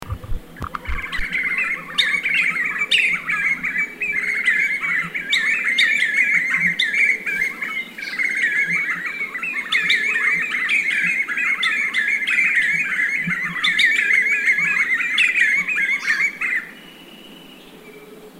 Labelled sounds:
Black-fronted Nunbird (Monasa nigrifrons)
- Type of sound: song
- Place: Três Lagoas, Mato Grosso do Sul, Brazil
- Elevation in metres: 320
- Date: 2011-08-17 06:30
- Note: Casa da Floresta - FNJV 29707